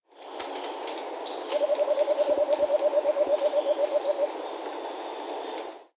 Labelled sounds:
Red-headed Barbet (Eubucco bourcierii)
- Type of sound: song
- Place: Rio Palenque, Los Ríos 150 -, Ecuador
- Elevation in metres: 250
- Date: 1993-12-20